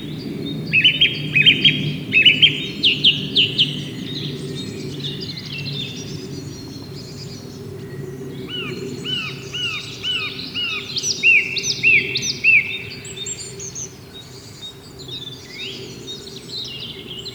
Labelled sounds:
Song Thrush (Turdus philomelos)
- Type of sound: song